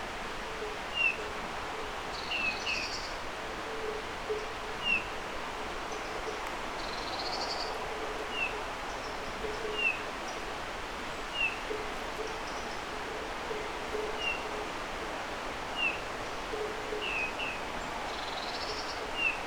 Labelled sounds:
Eurasian Bullfinch (Pyrrhula pyrrhula)
- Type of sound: song